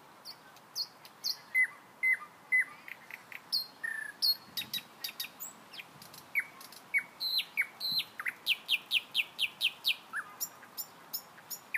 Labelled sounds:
Thrush Nightingale (Luscinia luscinia)
- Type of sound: song